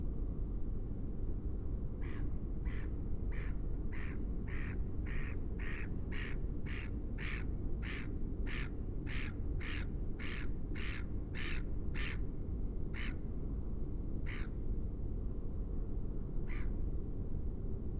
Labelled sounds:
Black-headed Gull (Chroicocephalus ridibundus)
- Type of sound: nocturnal flight call
- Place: Bremerhaven, Bremen, Germany
- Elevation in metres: 10
- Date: 2022-03-09 02:00